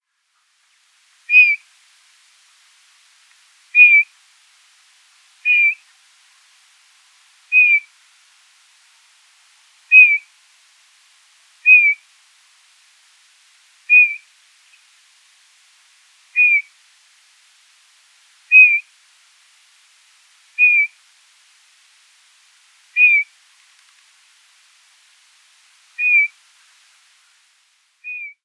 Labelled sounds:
Ant-eating Chat (Myrmecocichla formicivora)
- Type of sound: call
- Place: Bothaville, Lejweleputswa, Free State, South Africa
- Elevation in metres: 1300
- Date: 2019-06-04 08:30